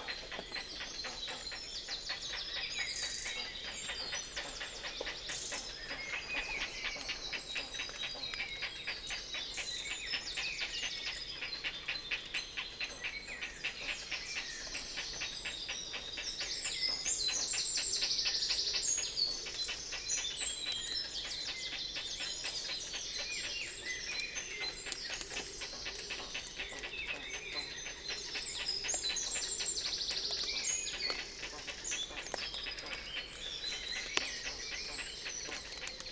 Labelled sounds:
Grey Heron (Ardea cinerea)